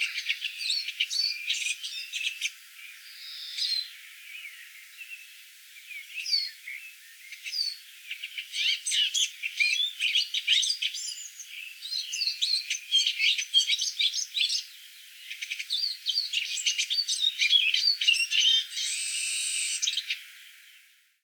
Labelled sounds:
Eurasian Siskin (Spinus spinus)
- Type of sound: song